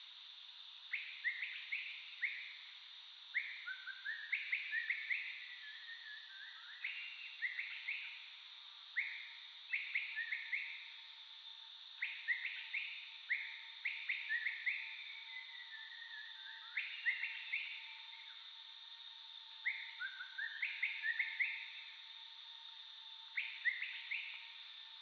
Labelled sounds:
Philippine Fairy-bluebird (Irena cyanogastra)
- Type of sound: song
- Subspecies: ellae
- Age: adult
- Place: Ecotrail HQ sidetrack, Samar Isl. NP, Eastern Visayas, Philippines
- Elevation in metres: 360
- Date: 2016-03-16 14:45
- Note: Low Pass Filter 3400 Hz - 48 dB High Pass Filter 1100 Hz - 24 dB (point location indicative)